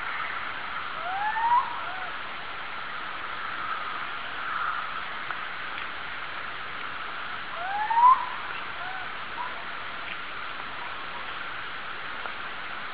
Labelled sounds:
Little Owl (Athene noctua)